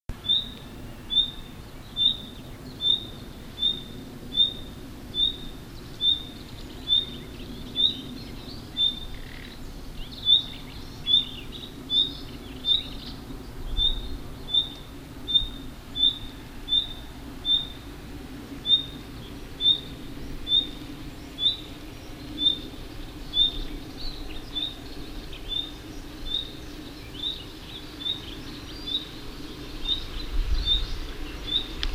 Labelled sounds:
Common Nightingale (Luscinia megarhynchos)
- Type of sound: alarm call
- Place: Biscarrosse, Landes, Aquitaine, France
- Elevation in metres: 20
- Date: 2015-05-22 10:00
- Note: Call coming from the other side of the canal as a small boat was approaching. Thick vegetation along a canal between two lakes. Marshy area with extensive reedbed